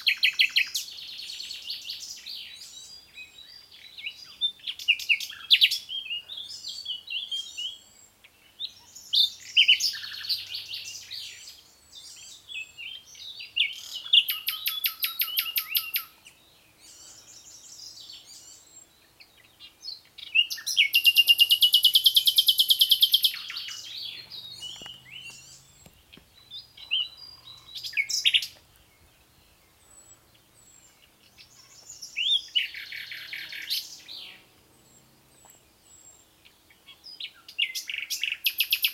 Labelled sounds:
Common Nightingale (Luscinia megarhynchos)
- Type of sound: song